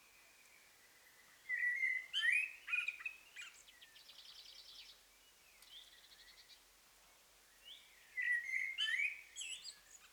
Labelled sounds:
Common Blackbird (Turdus merula)
- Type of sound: song